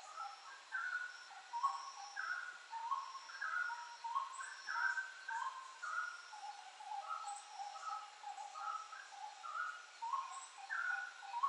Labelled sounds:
Grey-cowled Wood Rail (Aramides cajaneus)
- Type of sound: song